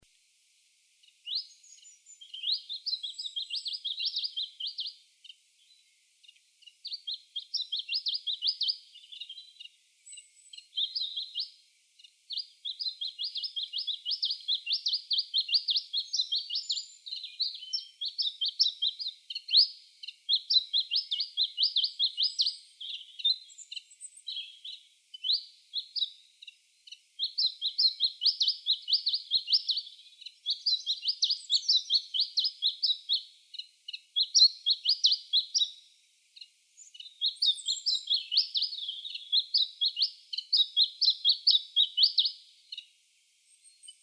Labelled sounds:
Common Chiffchaff (Phylloscopus collybita)
- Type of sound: song
- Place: Grindon Lough, Northumberland, United Kingdom
- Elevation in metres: 210
- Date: 2012-03-25 16:00